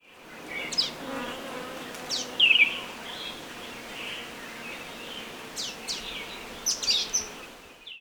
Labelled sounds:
Mauritius Grey White-eye (Zosterops mauritianus)
- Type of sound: call
- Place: Black River Gorges National Park, Rivière Noire District, Mauritius
- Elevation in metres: 100
- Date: 2017-10-02 10:35